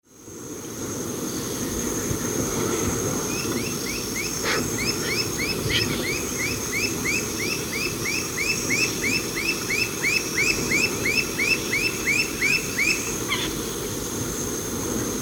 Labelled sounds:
Black-breasted Puffbird (Notharchus pectoralis)
- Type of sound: song
- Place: Esmeraldas: Lita-San Lorenzo road, Ecuador
- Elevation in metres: 95